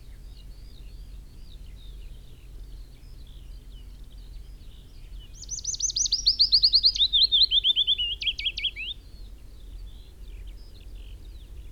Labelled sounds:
Willow Warbler (Phylloscopus trochilus)
- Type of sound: song